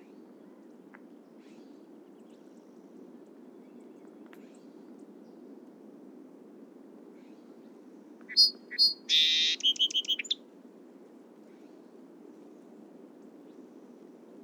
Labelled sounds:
Song Sparrow (Melospiza melodia)
- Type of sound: song